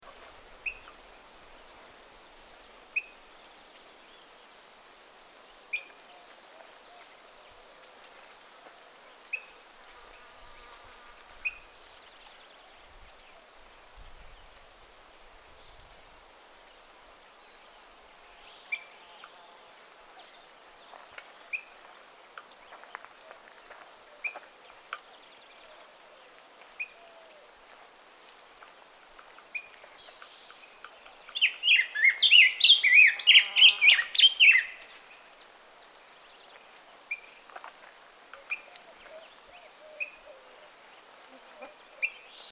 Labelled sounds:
Black-headed Grosbeak (Pheucticus melanocephalus)
- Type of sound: call
- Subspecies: melanocephalus
- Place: Oaxaca, Teotitlan de Valle, Mexico
- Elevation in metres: 1800
- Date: 2015-03-30 08:41